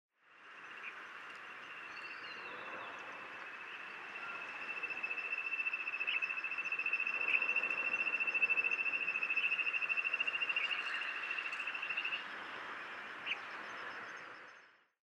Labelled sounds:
Jungle Bush Quail (Perdicula asiatica)
- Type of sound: song
- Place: Bokkapuram area, The Nilgiris County, Tamil Nadu, India
- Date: 2017-04-17 18:30
- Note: ID certainty 60%. Trill at dusk from an area where Jungle Bushquails were present